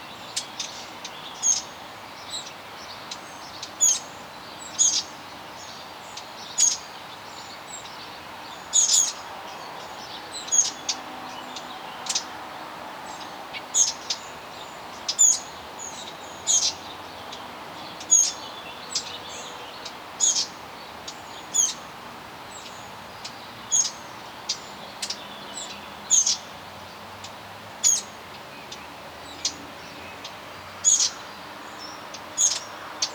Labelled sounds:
Eurasian Blackcap (Sylvia atricapilla)
- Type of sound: begging call